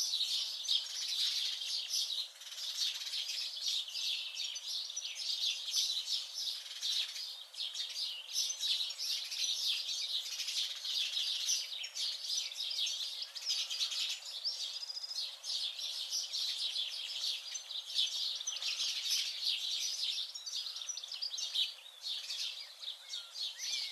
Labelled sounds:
House Sparrow (Passer domesticus)